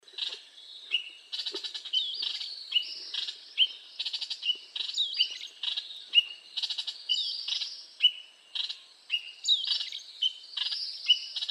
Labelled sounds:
Streak-backed Oriole (Icterus pustulatus)
- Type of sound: dawn song
- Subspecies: microstictus
- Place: Las Cabras, Álamos, Sonora, Mexico
- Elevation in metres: 300
- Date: 2018-07-21 05:12